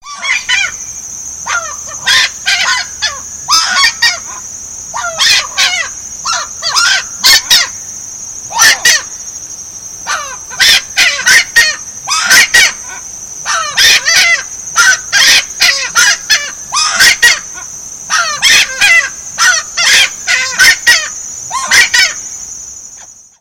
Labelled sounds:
Giant Wood Rail (Aramides ypecaha)
- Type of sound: song
- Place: Maldonado, Maldonado, Uruguay
- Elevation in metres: 5
- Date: 2014-12-18 09:00
- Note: bird near the lagoon after playback